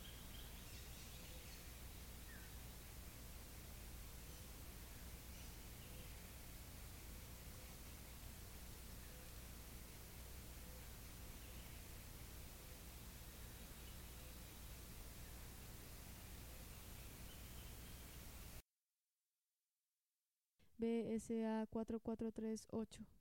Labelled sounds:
Roadside Hawk (Rupornis magnirostris)